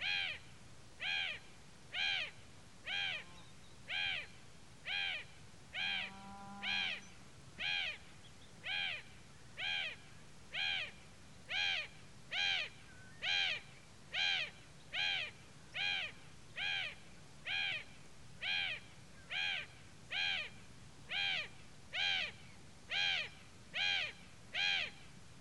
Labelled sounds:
Northern Raven (Corvus corax)
- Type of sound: call